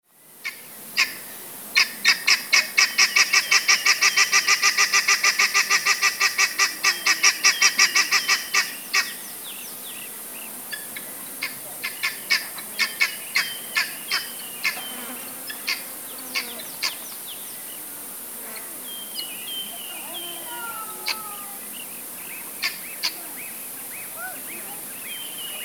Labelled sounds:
Helmeted Guineafowl (Numida meleagris)
- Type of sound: call
- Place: Bushwillow Estate, Vaalkop Dam Nature Reserve, near Beestekraal, North West, South Africa
- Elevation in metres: 1000
- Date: 2015-12-25 19:30
- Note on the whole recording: A bird calling at dusk